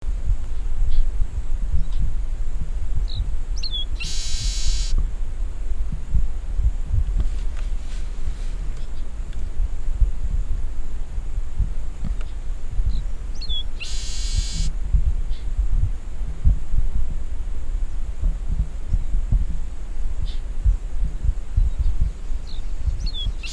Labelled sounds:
Red-breasted Blackbird (Leistes militaris)
- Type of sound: song
- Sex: male
- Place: Ramal Seringal Cachoeira, Xapuri, Acre, Brazil
- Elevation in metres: 260
- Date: 2013-06-23 16:00